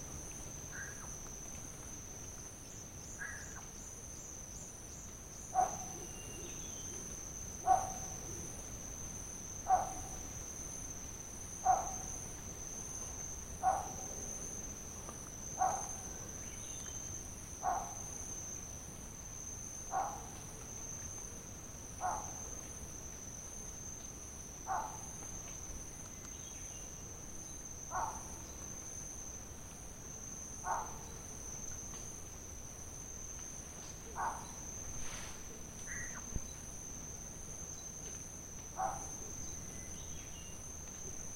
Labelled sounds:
Golden Fruit Dove (Ptilinopus luteovirens)
- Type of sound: song